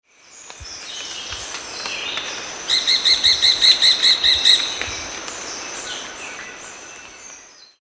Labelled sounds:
Golden-olive Woodpecker (Colaptes rubiginosus)
- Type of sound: call
- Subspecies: rubripileus
- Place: Pichincha: Río Guaycuyacu, Ecuador
- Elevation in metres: 600
- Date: 2002-07-22 7:20